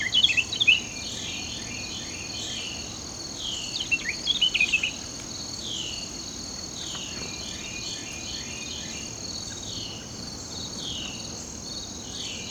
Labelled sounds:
Carolina Wren (Thryothorus ludovicianus)
- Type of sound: song